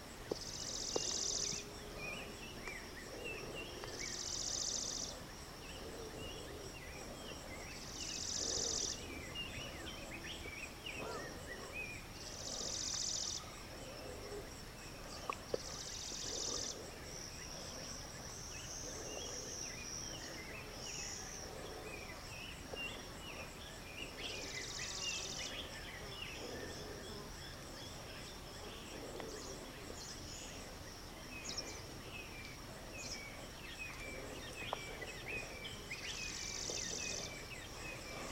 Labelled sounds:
Dorst's Cisticola (Cisticola guinea)
- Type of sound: song